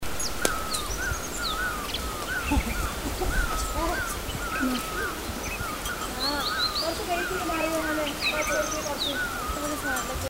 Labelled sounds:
Great Barbet (Psilopogon virens)
- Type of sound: song?
- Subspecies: marshallorum
- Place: Bhimtal, Uttarakhand, India
- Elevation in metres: 1700
- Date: 2011-03-01
- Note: Some people in the village talking